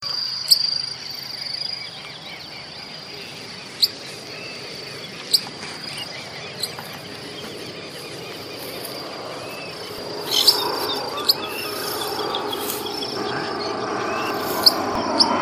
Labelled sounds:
White-headed Marsh Tyrant (Arundinicola leucocephala)
- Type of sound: call, song
- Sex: male
- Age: adult
- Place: Setor Samambaia, mata seca, perto da UFG-Agronomia, Goiânia-Goiás, Brazil
- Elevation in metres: 750
- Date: 2019-10-01 6:13